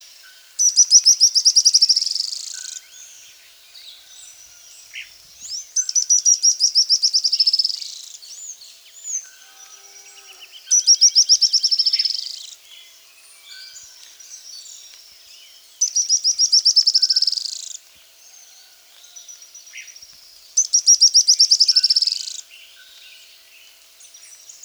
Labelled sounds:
Araucaria Tit-Spinetail (Leptasthenura setaria)
- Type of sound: song
- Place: Estação Ecológica de Bananal, Bananal, São Paulo, Brazil
- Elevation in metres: 1400
- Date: 2012-11-04 06:39